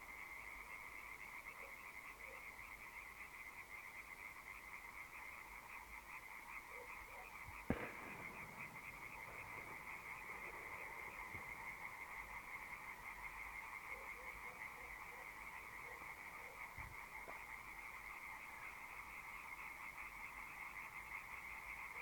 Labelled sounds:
Spotted Crake (Porzana porzana)
- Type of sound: song